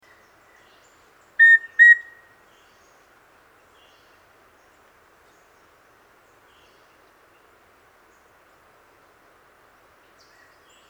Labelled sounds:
Rufous-breasted Antthrush (Formicarius rufipectus)
- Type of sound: song
- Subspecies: carrikeri
- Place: Tandayapa Bird Lodge, Pichincha, Ecuador
- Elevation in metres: 1750
- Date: 2010-07-08 07:50